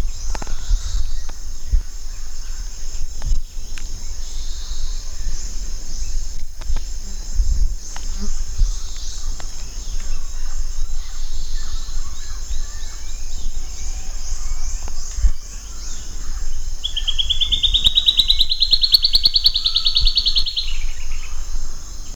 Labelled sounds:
Silvered Antbird (Sclateria naevia)
- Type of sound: song